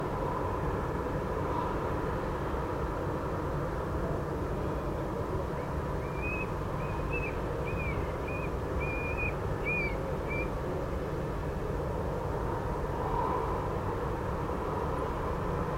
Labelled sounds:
Eurasian Stone-curlew (Burhinus oedicnemus)
- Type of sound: nocturnal flight call
- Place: Devesa de L'Albufera, Valencia, Spain
- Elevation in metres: 0
- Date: 2024-03-28 22:30